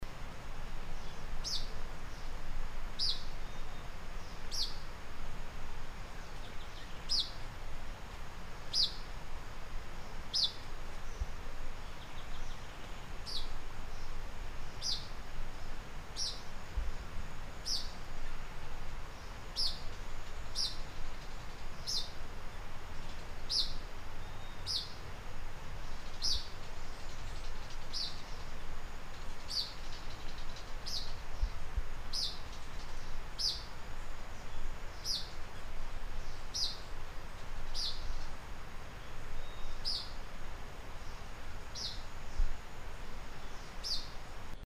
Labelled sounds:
Crimson-backed Tanager (Ramphocelus dimidiatus)
- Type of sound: call
- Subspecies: dimidiatus
- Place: San Isidro (Predio Corponor), vereda El Tabiro, San Cayetano, Norte de Santander, Colombia
- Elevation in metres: 380
- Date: 2009-12-16 07:00
- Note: Adult male calling before sunrise. BSA 713